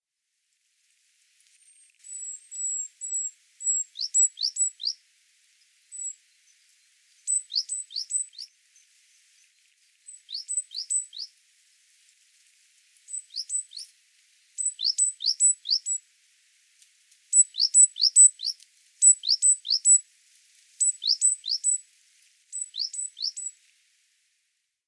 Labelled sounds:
Great Tit (Parus major)
- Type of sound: call
- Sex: male
- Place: Gedser, Gedser bird observatory and ringing station (GFU), Denmark
- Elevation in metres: 0
- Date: 2013-03-23 09:30
- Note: Bird originally stationary at tree top, when approached (for this recording) began moving actively in circles around the tree calling more frequently. <3m distant